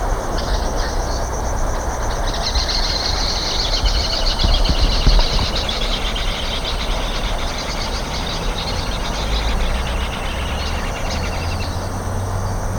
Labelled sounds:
Brown Babbler (Turdoides plebejus)
- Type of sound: song
- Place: Kotu Beach, Gambia
- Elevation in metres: 2
- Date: 1995-11-18
- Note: Group of birds